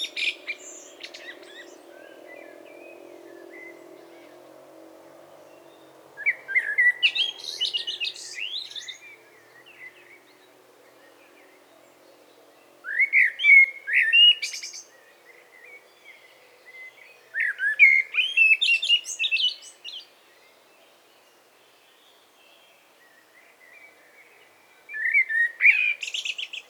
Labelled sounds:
Common Blackbird (Turdus merula)
- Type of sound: song